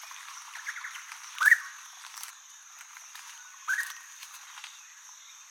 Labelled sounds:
African Pitta (Pitta angolensis)
- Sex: male
- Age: adult
- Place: Cheringoma, Sofala, Mozambique
- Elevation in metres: 260
- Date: 2019-12-14 06:30
- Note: Two calls from a distant displaying Africa Pitta in the forests of the Coutadas of central Mozambique in summer